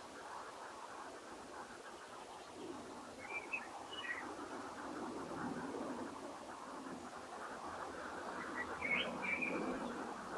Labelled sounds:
Semicollared Flycatcher (Ficedula semitorquata)